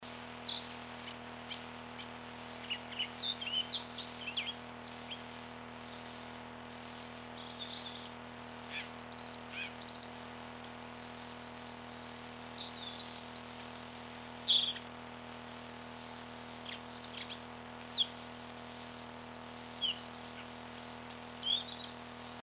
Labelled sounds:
Asian Brown Flycatcher (Muscicapa dauurica)
- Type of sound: song
- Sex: male
- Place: Bychikha, Khabarovsky District, Khabarovsk Krai, Russian Federation
- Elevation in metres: 80
- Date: 1994-05-23 12:30